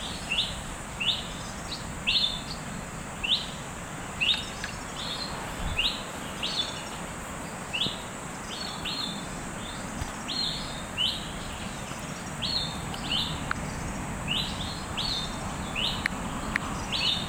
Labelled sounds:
Sombre Greenbul (Andropadus importunus)
- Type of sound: call